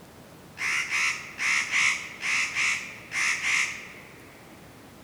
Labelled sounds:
Spotted Nutcracker (Nucifraga caryocatactes)
- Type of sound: call
- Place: Rahkla, Vinni Parish, Lääne-Viru County, Estonia
- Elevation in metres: 130
- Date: 2024-02-28 14:30